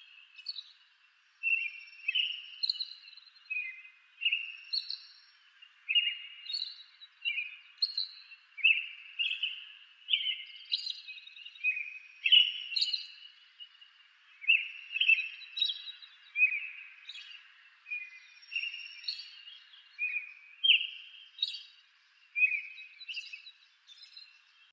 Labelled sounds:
American Robin (Turdus migratorius)
- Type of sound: song